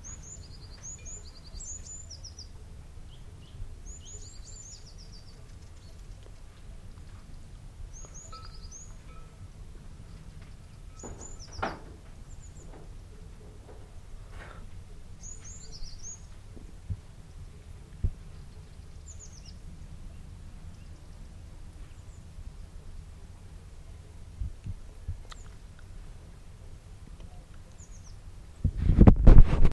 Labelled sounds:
Eurasian Blue Tit (Cyanistes caeruleus)
- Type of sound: song